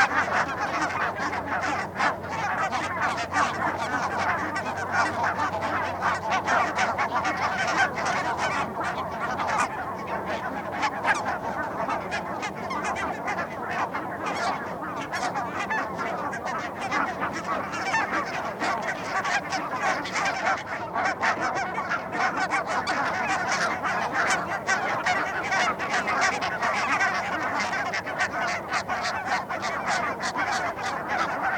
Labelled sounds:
Barnacle Goose (Branta leucopsis)